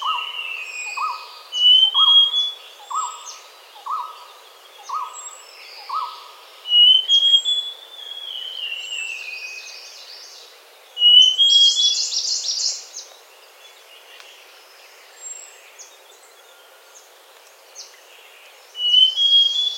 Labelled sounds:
Large Niltava (Niltava grandis)
- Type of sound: song